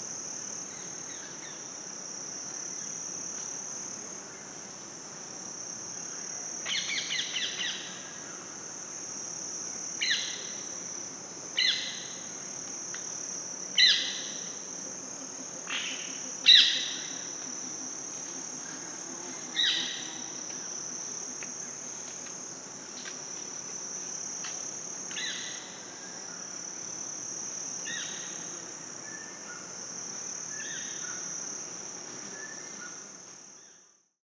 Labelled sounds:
Rose-ringed Parakeet (Psittacula krameri)
- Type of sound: call